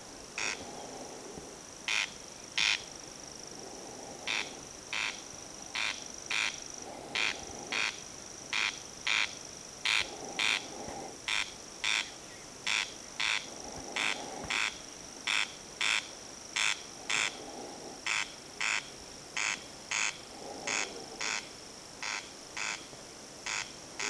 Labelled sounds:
Corn Crake (Crex crex)
- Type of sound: song